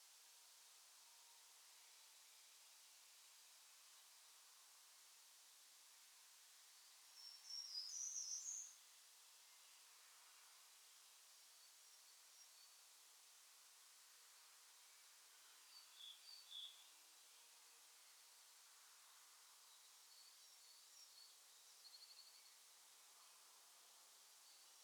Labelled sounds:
Short-toed Treecreeper (Certhia brachydactyla)
- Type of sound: song